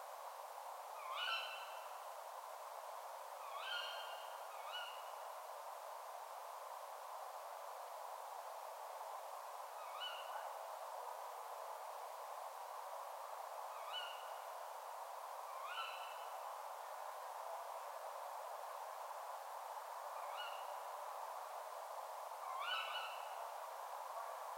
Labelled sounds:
Tawny Owl (Strix aluco)
- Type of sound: call